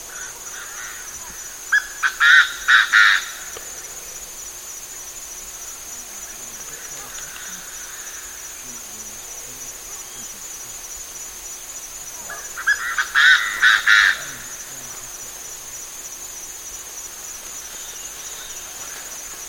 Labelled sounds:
Chinese Francolin (Francolinus pintadeanus)
- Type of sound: call
- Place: Tmat Boey, Preah Vihear Province, Cambodia
- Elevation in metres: 70
- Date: 2015-02-08 17:30